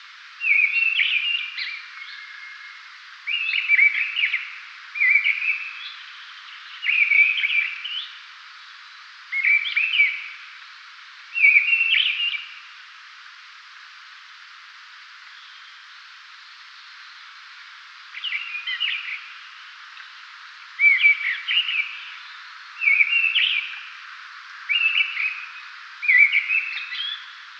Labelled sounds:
Mistle Thrush (Turdus viscivorus)
- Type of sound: song
- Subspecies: viscivorus
- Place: Amberg-Sulzbach (near Schmidmühlen), Upper Palatinate, Bavaria, Germany
- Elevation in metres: 440
- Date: 2013-05-04 10:50